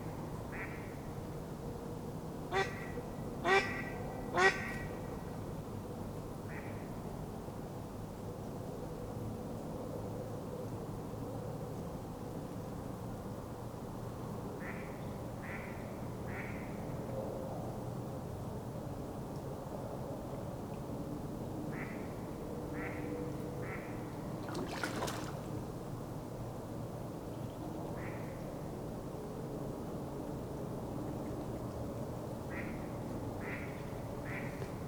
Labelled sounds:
Mallard (Anas platyrhynchos)
- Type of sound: call